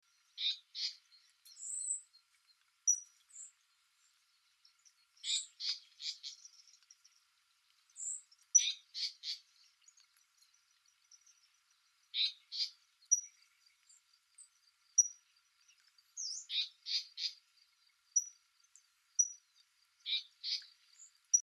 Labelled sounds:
Japanese Paradise Flycatcher (Terpsiphone atrocaudata)
- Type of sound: call
- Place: Cape Nanhui, China
- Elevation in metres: 0
- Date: 2020-05-12 12:10